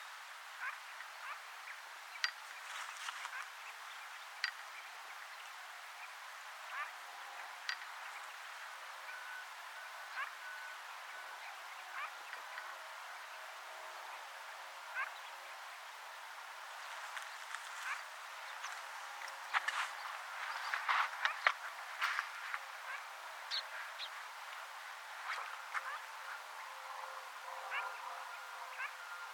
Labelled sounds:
Green-winged Teal (Anas carolinensis)
- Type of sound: call
- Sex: female
- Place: Timnath Reservoir, Larimer County, Colorado, United States
- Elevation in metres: 1500
- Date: 2016-10-10 13:30